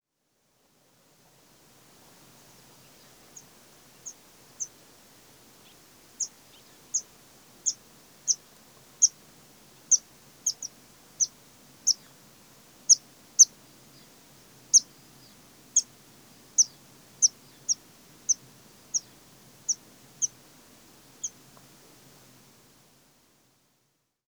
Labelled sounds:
Pechora Pipit (Anthus gustavi)
- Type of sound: call, flight call
- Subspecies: gustavi
- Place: Jiuduansha Wetland National Nature Reserve, Shanghai, China
- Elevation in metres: 0
- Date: 2023-09-08 06:37